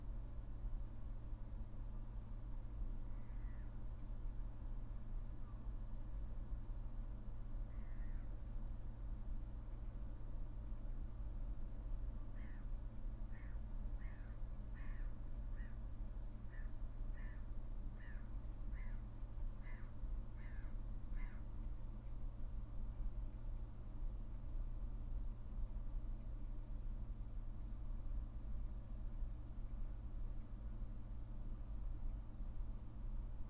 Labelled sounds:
Black-headed Gull (Chroicocephalus ridibundus)
- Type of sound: nocturnal flight call
- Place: Great Britain, North Yorkshire, England, United Kingdom
- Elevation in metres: 30
- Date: 2020-11-07 22:30